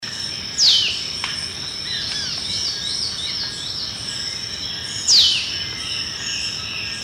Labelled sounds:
Rio Suno Antwren (Myrmotherula sunensis)
- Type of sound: song
- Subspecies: sunensis
- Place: Pastaza: Churunalpi, 5 km N Canelos, Ecuador
- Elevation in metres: 600
- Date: 1996-09-14